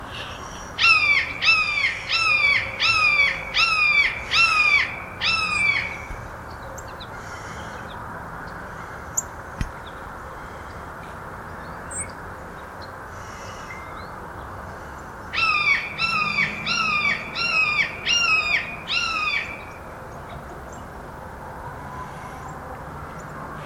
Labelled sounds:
Red-shouldered Hawk (Buteo lineatus)
- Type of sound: call
- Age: adult
- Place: Miami Whitewater Forest Park wetlands, Crosby Township (near Harrison), Hamilton County, Ohio, United States
- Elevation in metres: 180
- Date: 2021-12-14 07:48
- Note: Bird began calling after photos taken. Continued calling after flying from tall deciduous tree overlooking marsh